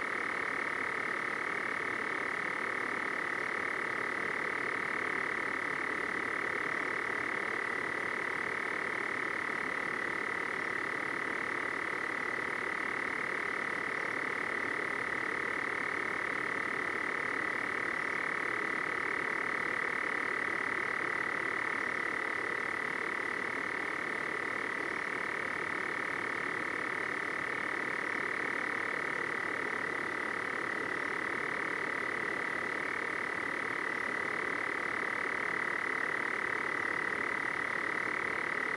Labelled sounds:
Long-tailed Nightjar (Caprimulgus climacurus)
- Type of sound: song